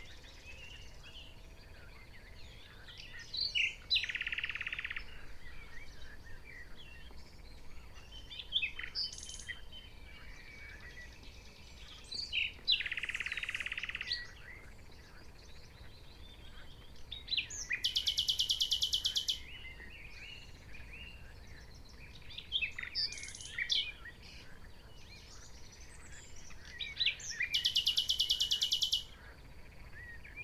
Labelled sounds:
Common Nightingale (Luscinia megarhynchos)
- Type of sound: song